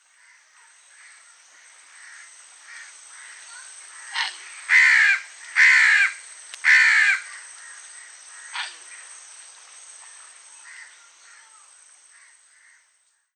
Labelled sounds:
House Crow (Corvus splendens)
- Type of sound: call
- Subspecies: splendens
- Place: Sungei Buloh Wetland Reserve, Singapore
- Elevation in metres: 10
- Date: 2020-08-08 09:30